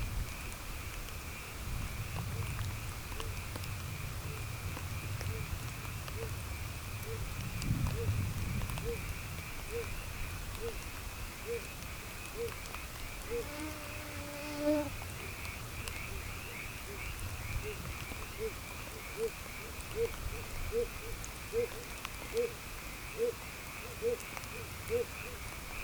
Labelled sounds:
Von Schrenck's Bittern (Ixobrychus eurhythmus)
- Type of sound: song